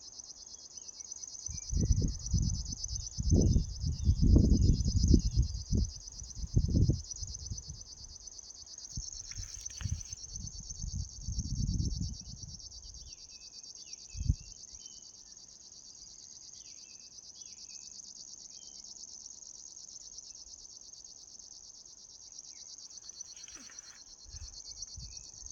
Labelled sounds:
River Warbler (Locustella fluviatilis)
- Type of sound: song